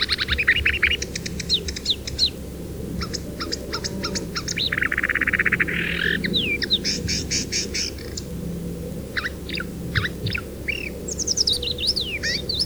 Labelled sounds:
Marsh Warbler (Acrocephalus palustris)